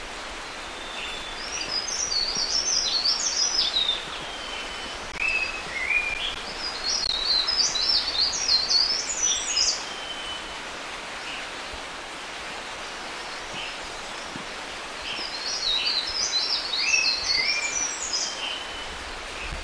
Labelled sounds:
Mountain Leaf Warbler (Phylloscopus trivirgatus)
- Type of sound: song
- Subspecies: trivirgatus
- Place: Gunung Gede National Park, Java, Indonesia
- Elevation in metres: 1800
- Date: 2014-09-30 11:00